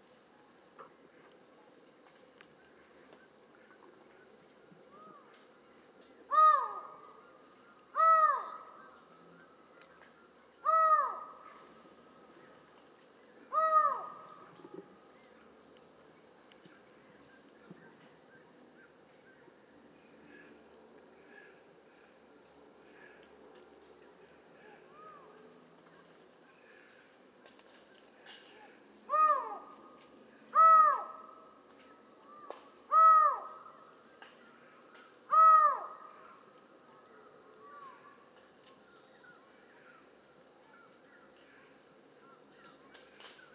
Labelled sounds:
Collared Forest Falcon (Micrastur semitorquatus)
- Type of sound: call